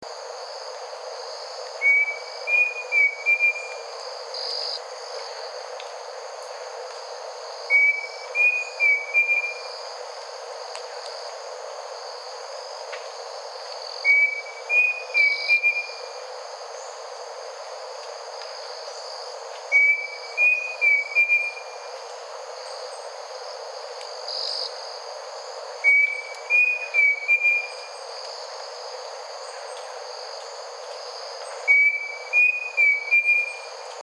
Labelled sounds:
Pavonine Cuckoo (Dromococcyx pavoninus)
- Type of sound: song
- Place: Brazil Parauapebas, Para, Brazil
- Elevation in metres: 240
- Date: 2011-09-17 11:00